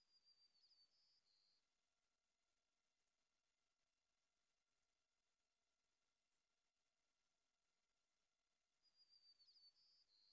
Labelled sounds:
White-crowned Sparrow (Zonotrichia leucophrys)
- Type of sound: song